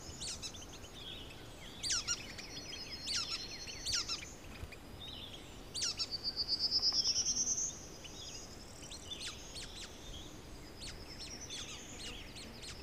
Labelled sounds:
Brown-headed Nuthatch (Sitta pusilla)
- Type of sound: call, , nest excavation
- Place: Mt. Olive Road, Lawrence County, Alabama, United States
- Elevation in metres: 280
- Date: 2020-04-08 10:00